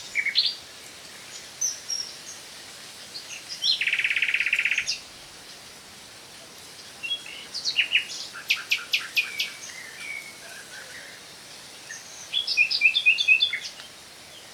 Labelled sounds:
Common Nightingale (Luscinia megarhynchos)
- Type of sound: song